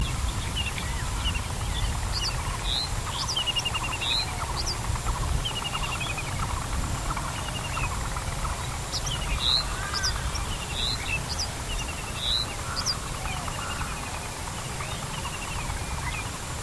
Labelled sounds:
Bengal Bush Lark (Mirafra assamica)
- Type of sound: song
- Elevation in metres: 26
- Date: 2012-04-21 8:20
- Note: First recording of the species on XC. Sunny morning. Bird seen by recordist perched on a high-tension electric line over a green paddy field. Nest nearby in a cultivated vegetable field nearby. Higher resolution unedited version available at 96.0kHz WAV - 16 bit